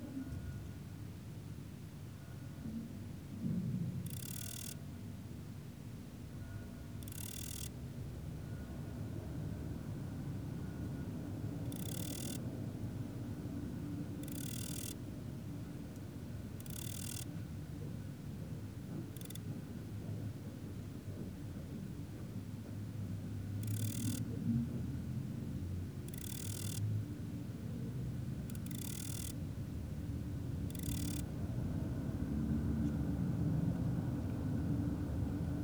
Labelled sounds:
Lusitanian Pygmy Wart-biter (Ctenodecticus lusitanicus)
- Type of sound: calling song